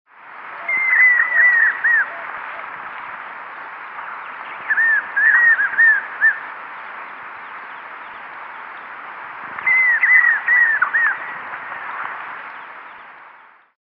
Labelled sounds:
Caatinga Puffbird (Nystalus maculatus)
- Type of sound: song
- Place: Quilino-Salinas Grandes, Cordoba, Argentina
- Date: 2003-02-20